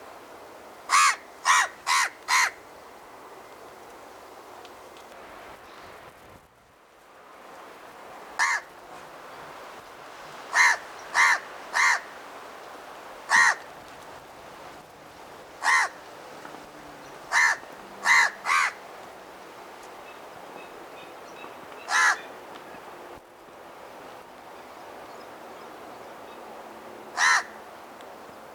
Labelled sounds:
House Crow (Corvus splendens)
- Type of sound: call